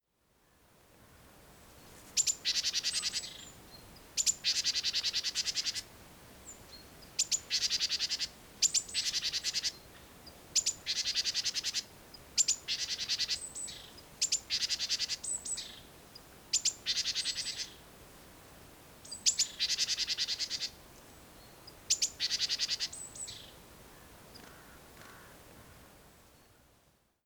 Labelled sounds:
Great Tit (Parus major)
- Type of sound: alarm call
- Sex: male
- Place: Naturpark Stromberg-Heuchelberg, Baden-Württemberg, Germany
- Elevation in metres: 400
- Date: 2017-01-24